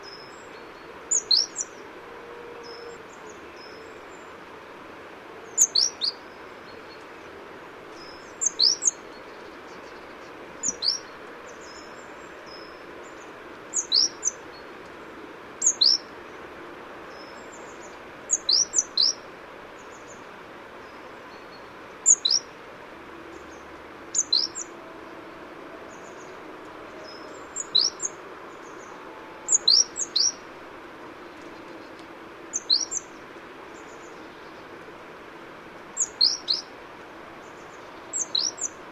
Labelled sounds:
Great Tit (Parus major)
- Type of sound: song
- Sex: male
- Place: Arrondissement de Vichy (near Le Breuil), Allier, Auvergne-Rhône-Alpes, France
- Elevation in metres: 400
- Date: 2024-01-27 10:00